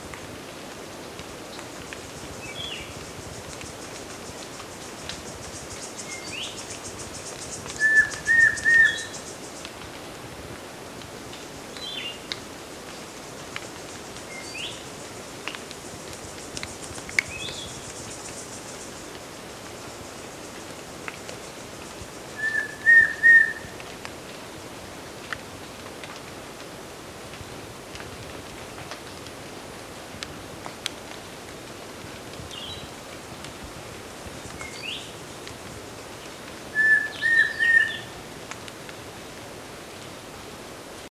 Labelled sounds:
White-bellied Antpitta (Grallaria hypoleuca)
- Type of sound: song